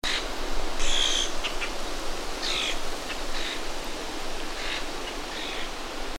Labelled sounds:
Common Grackle (Quiscalus quiscula)
- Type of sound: call
- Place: 3 km south of Fishing Lake, SK, Canada
- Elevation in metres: 550
- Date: 2013-05-25 07:15
- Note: 3 birds in flight Recorded on a Marantz PMD661 recorder using a Sennheiser ME66 microphone